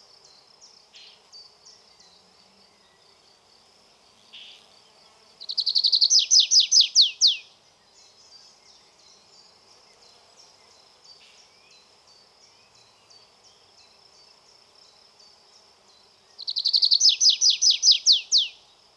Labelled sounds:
Tree Pipit (Anthus trivialis)
- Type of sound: song